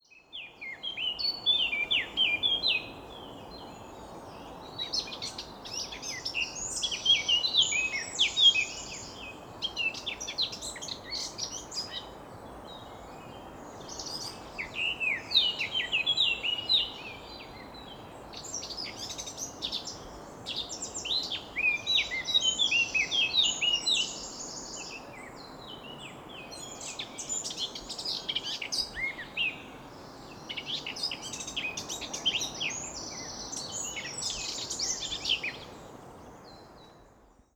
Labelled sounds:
Eurasian Blackcap (Sylvia atricapilla)
- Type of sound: song
- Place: Apúlia (near Fão), Esposende, Braga, Portugal
- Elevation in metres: 10
- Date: 2017-07-02 06:30